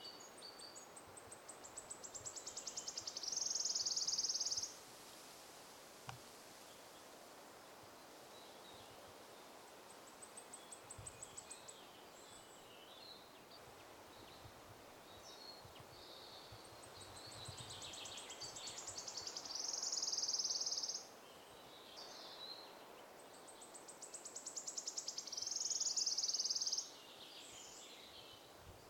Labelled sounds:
Wood Warbler (Phylloscopus sibilatrix)
- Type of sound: song
- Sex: male
- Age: adult
- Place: Villepail, Mayenne, Pays de la Loire, France
- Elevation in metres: 340
- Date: 2020-06-13 11:00